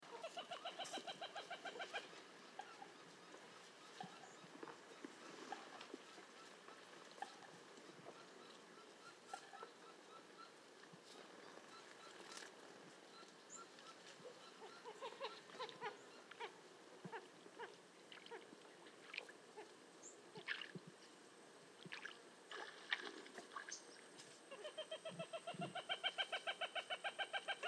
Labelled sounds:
Cooper's Hawk (Accipiter cooperii)
- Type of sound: call
- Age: juvenile
- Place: San Bernardino National Wildlife Refuge, Cochise County, Arizona, United States
- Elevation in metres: 1100
- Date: 2020-10-04 13:48
- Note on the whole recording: different from recorded earlier, this bird an immature (probably a female) perched in a cottonwood at medium height, moving around in the tree and looking down and calling, cocking its tail and sometimes holding its wings out; I never did figure out why it was excited; it was calling for quite a while, this recording about half of it; interval shortened at 3:07, after which louder (better) as I was closer (best 6:21 to 6:50); interesting introductory notes to the series after 6:44; migrant or wintering bird at this location